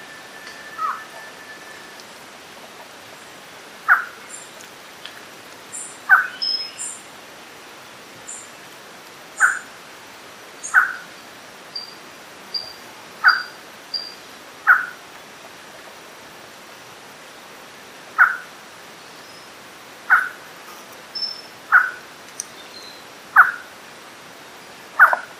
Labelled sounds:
White-shouldered Antshrike (Thamnophilus aethiops)
- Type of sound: call
- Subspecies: distans
- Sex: male
- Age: adult
- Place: ESEC de Murici, Murici-AL, Alagoas, Brazil
- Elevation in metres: 600
- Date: 2022-01-11 12:27